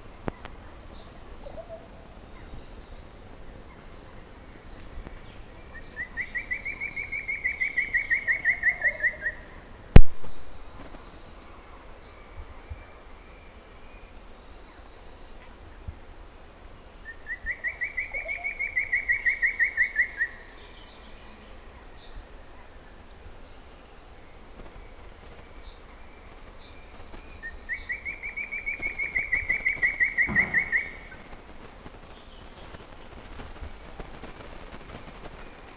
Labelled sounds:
Buff-throated Woodcreeper (Xiphorhynchus guttatus)
- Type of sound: song